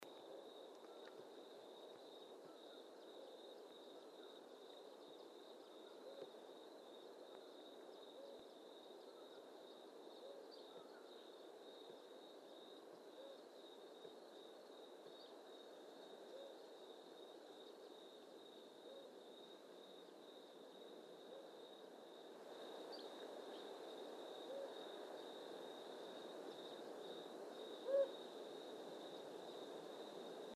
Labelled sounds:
Flammulated Owl (Psiloscops flammeolus)
- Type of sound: song
- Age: adult
- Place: Snake Creek, Great Basin N.P., Nevada, United States
- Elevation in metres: 2000
- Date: 2018-06-09 04:33
- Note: number 2, which is a more distant bird, with one call from the original, closer bird (number 1)